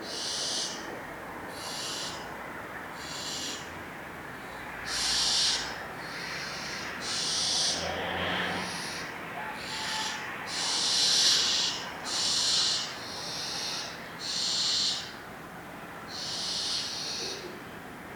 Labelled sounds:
Western Barn Owl (Tyto alba)